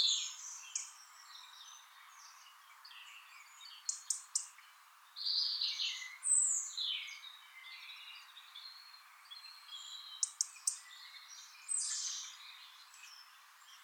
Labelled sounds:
European Robin (Erithacus rubecula)